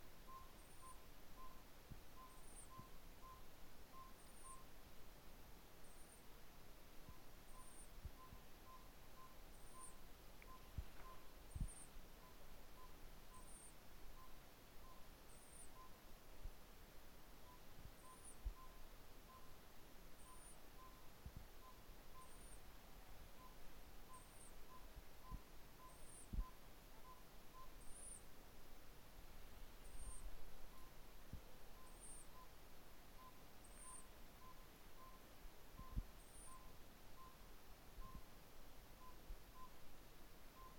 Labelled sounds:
Mountain Pygmy Owl (Glaucidium gnoma)